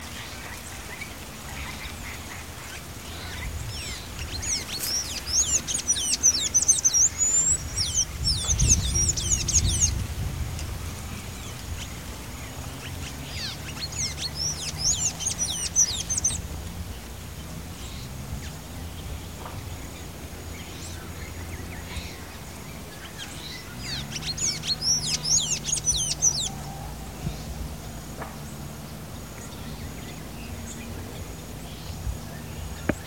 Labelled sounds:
Blue-grey Tanager (Thraupis episcopus)
- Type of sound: song
- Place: Paragominas, PA, Brazil, Bacia 547
- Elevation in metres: 547
- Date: 2010-09-17 06:51